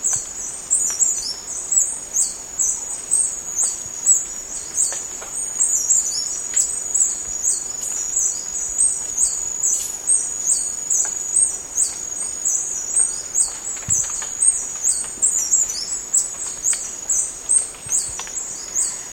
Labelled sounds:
Stripe-throated Hermit (Phaethornis striigularis)